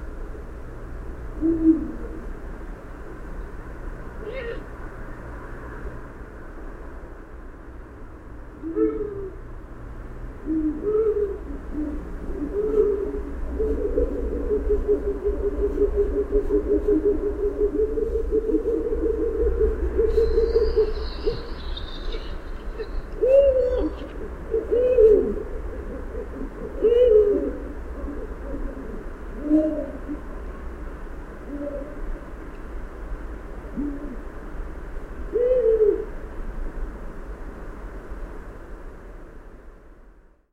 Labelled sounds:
Eurasian Eagle-Owl (Bubo bubo)